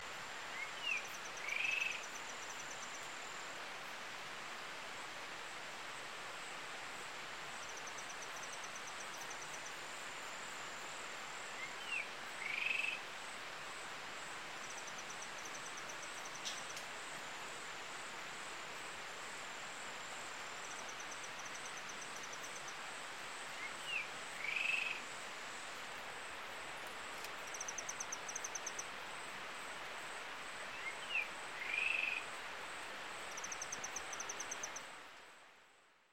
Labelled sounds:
Plain Greenbul (Eurillas curvirostris)
- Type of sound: song
- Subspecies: leonina
- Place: Mont Tonkoui (lower area), Man, Montagnes District, Ivory Coast
- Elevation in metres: 800
- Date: 2020-01-09 17:30
- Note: Recorded in the very lower parts of the Mount, in an area of woods and cultivated lands. This specific song comes from the bushy part of a cultivated land. Bird was not far but hidden by a hedgerow. Vaguely familiar but I couldn't put a name on it (tha,ks Jacques!). Noise of a waterfall